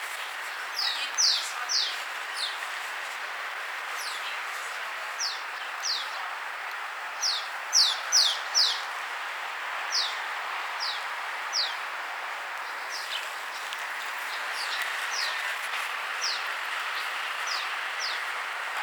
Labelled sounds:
Common House Martin (Delichon urbicum)
- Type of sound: alarm call, call, flight call
- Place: Cadenazzo, Bellinzona, Ticino, Switzerland
- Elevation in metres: 200
- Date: 2015-08-11 10:15